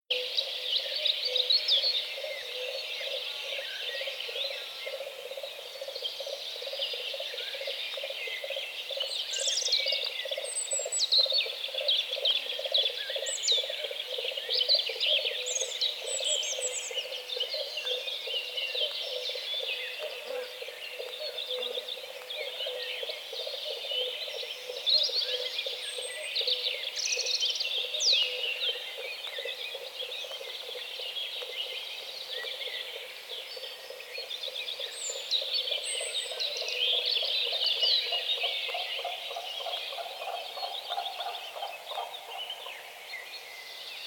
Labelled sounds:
Common Crane (Grus grus)
- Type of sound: call
- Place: Stolowe Mts. National Park, kłodzki, Województwo dolnośląskie, Poland
- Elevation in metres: 700
- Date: 2019-06-04 05:00